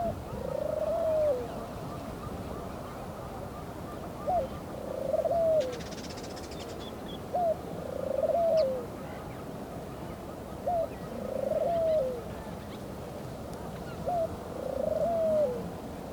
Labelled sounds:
Scissor-tailed Kite (Chelictinia riocourii)